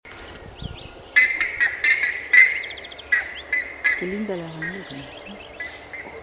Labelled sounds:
Buff-necked Ibis (Theristicus caudatus)
- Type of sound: call
- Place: Ituzaingó, Corrientes, Argentina
- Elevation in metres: 90
- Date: 2015-12-03 10:00